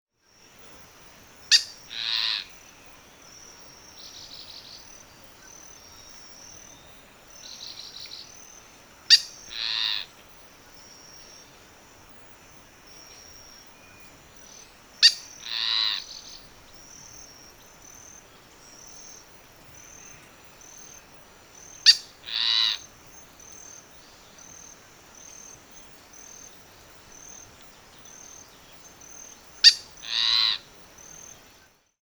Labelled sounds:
Little Cuckoo (Coccycua minuta)
- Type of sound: call
- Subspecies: minuta
- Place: Cristalino Jungle Lodge, MT, Brazil
- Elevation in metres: 200
- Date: 2011-08-18 7:45